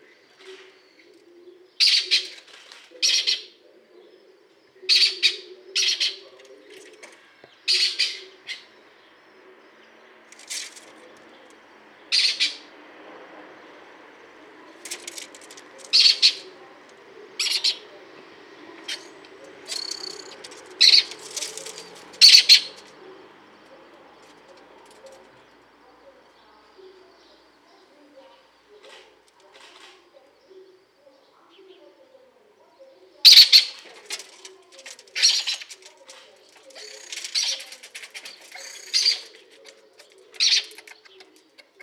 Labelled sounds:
Lesser Kestrel (Falco naumanni)